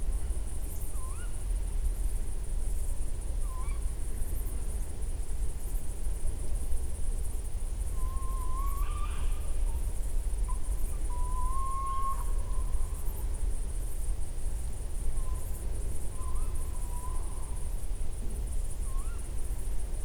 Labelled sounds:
Tawny Owl (Strix aluco)